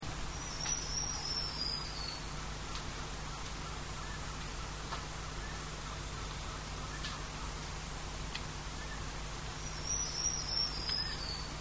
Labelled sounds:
Squamate Antbird (Myrmoderus squamosus)
- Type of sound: song
- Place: Parque do Zizo, Sao Paulo State, Brazil
- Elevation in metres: 630
- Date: 2005-11-26 13:30